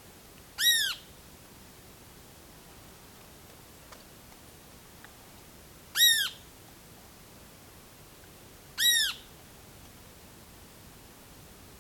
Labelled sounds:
Ocellated Tapaculo (Acropternis orthonyx)
- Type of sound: call